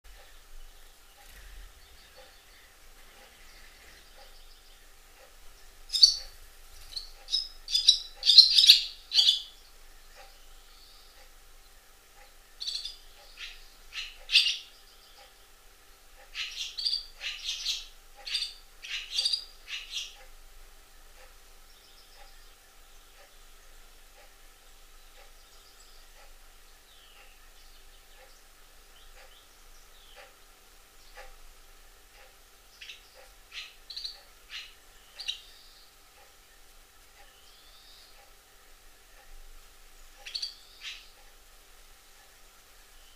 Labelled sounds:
Barn Swallow (Hirundo rustica)
- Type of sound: call, flight call, song
- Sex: female, male
- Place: chiclana, cádiz, andalucía, Spain
- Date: 2017-03-20